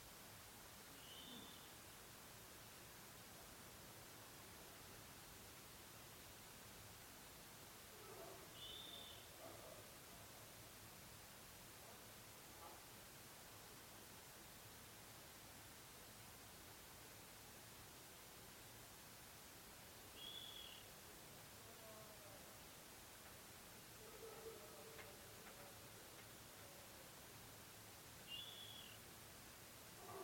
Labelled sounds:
Water Rail (Rallus aquaticus)
- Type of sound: flight call, nocturnal flight call
- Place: Bidasoaldea (near Hondarribia), Gipuzkoa, Euskadi, Spain
- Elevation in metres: 10
- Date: 2021-05-07 23:00